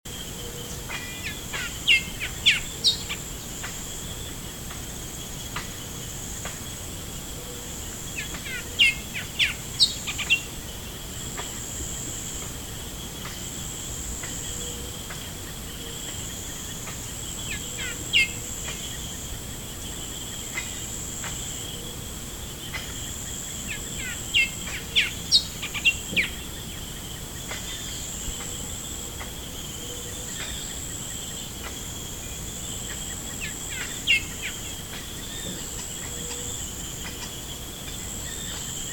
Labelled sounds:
Olivaceous Saltator (Saltator olivascens)
- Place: Isla de Tierra Bomba, Colombia
- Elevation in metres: 100
- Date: 1996-01-08